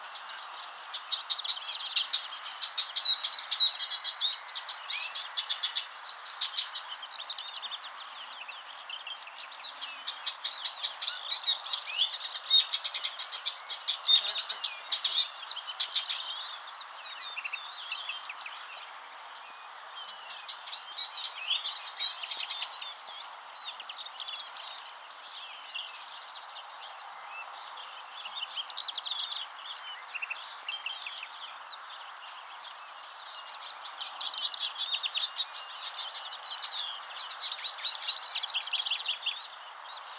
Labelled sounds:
Western Olivaceous Warbler (Iduna opaca)
- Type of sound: call, song
- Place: charca de diego puertas, los palacios, sevilla, andalucía, Spain
- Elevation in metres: 10
- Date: 2018-05-04 21:30